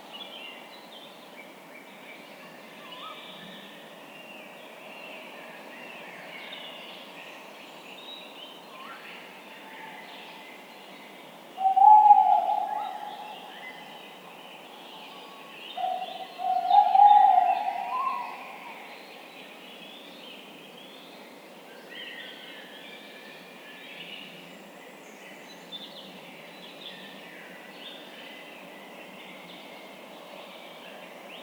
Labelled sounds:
Tawny Owl (Strix aluco)